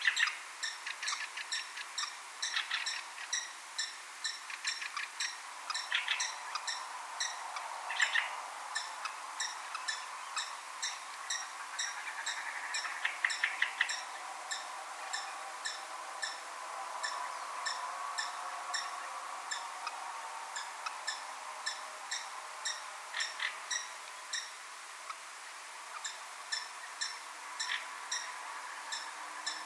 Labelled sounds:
Common Kestrel (Falco tinnunculus)